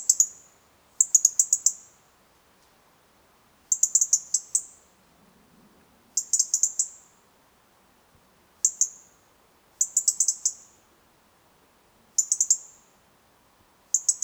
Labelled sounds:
European Robin (Erithacus rubecula)
- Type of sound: alarm call